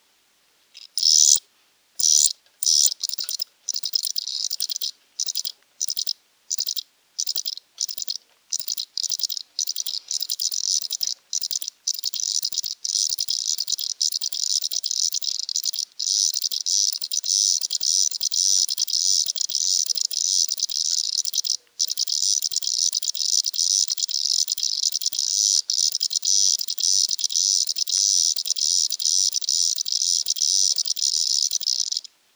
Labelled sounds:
Eastern Cricket (Modicogryllus frontalis)
- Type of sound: calling song
- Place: Arrondissement de Colmar-Ribeauvillé (near Eguisheim), Haut-Rhin, Grand Est, France
- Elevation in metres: 190
- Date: 2023-07-29 18:00